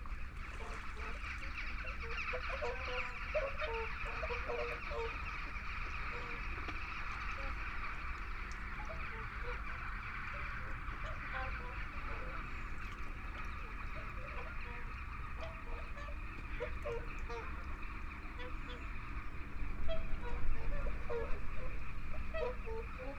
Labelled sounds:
Whooper Swan (Cygnus cygnus)